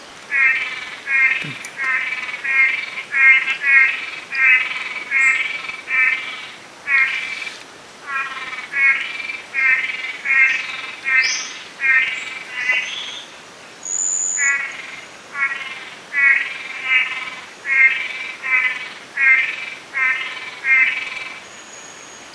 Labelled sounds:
Blue-backed Manakin (Chiroxiphia pareola)
- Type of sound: call, song
- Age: adult
- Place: ESEC de Murici, Murici-AL, Alagoas, Brazil
- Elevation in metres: 600
- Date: 2022-01-11 10:15